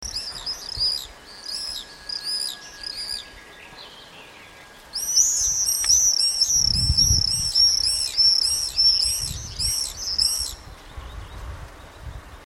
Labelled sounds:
Common Swift (Apus apus)
- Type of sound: begging call
- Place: Tiuruniemi, Lappeenranta, South Karelia, Finland
- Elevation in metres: 80
- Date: 2015-06-08 08:47